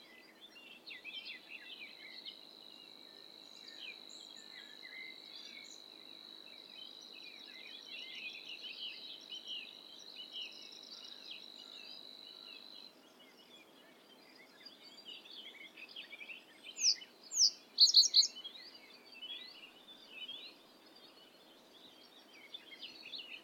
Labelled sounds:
Common Reed Bunting (Emberiza schoeniclus)
- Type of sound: begging call